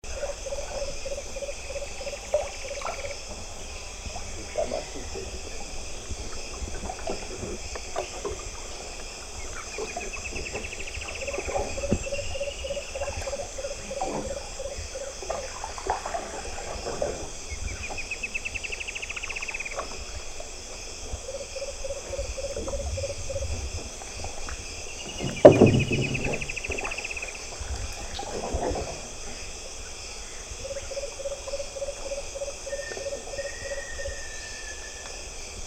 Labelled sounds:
Lemon-throated Barbet (Eubucco richardsoni)
- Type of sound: song
- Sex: female, male
- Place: Acre, Brazil
- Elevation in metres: 140
- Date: 2013-10-11 11:30